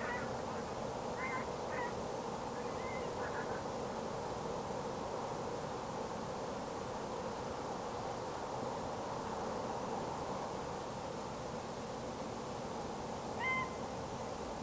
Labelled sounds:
Tundra Bean Goose (Anser serrirostris)
- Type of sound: nocturnal flight call